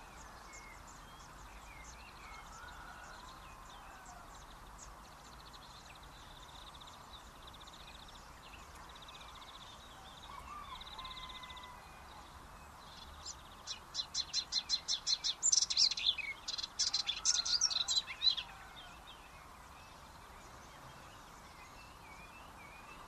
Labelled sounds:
Melodious Warbler (Hippolais polyglotta)
- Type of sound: song